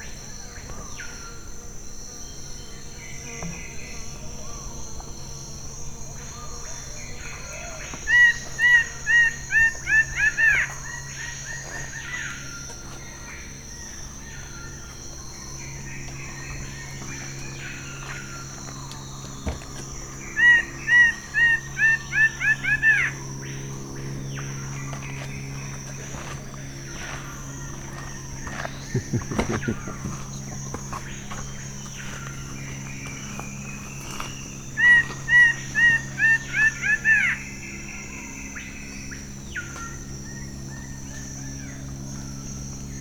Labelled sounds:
Mouse-colored Antshrike (Thamnophilus murinus)
- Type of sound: song